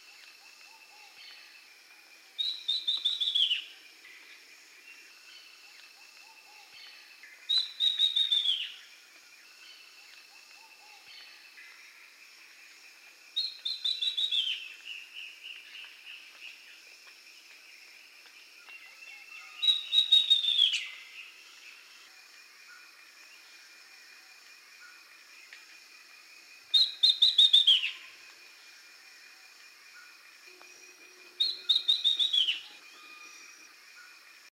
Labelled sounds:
Southern Chestnut-tailed Antbird (Sciaphylax hemimelaena)